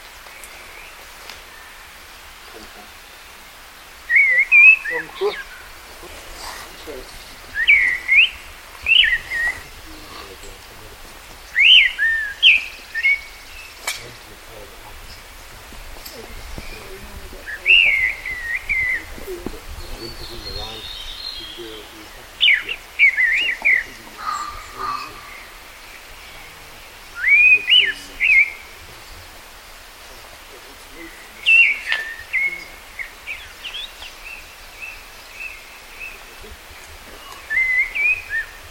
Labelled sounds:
Chinese Thrush (Turdus mupinensis)
- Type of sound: song